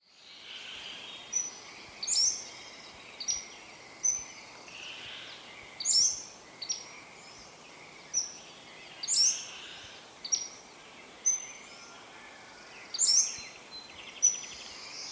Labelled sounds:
Pacific-slope Flycatcher (Empidonax difficilis)
- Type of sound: song
- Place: Larry Scott Trail/Discovery Rd Pond, Port Townsend, Jefferson County, Washington, United States
- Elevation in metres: 30
- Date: 2021-05-14 08:30